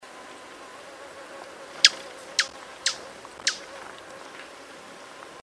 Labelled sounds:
Swallow-tailed Hummingbird (Eupetomena macroura)
- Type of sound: flight call
- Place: Serra da Capivara National Park, state of Piauí, Brazil
- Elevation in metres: 0
- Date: 2003-07-16 14:28
- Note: semi-deciduous woodland